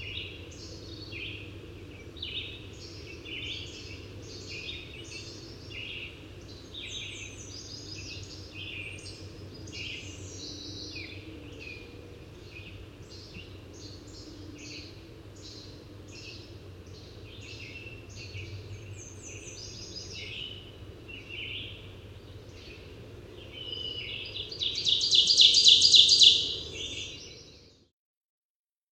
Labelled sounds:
Ovenbird (Seiurus aurocapilla)
- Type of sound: song